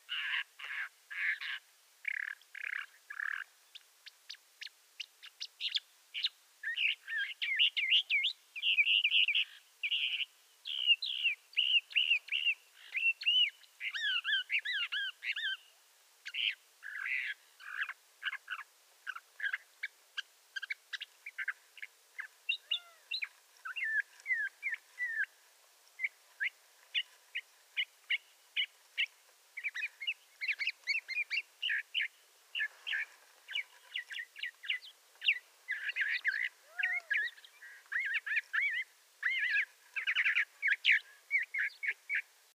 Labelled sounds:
Northern Mockingbird (Mimus polyglottos)
- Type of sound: song